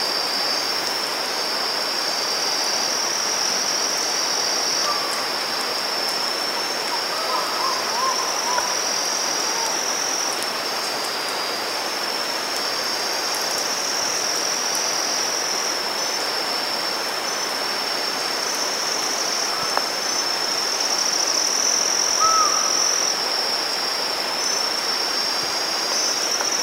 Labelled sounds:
Collared Forest Falcon (Micrastur semitorquatus)
- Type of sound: song